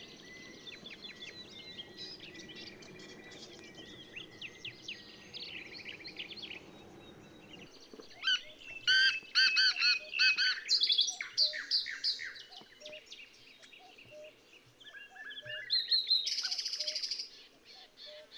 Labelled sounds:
Black Francolin (Francolinus francolinus)
- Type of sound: song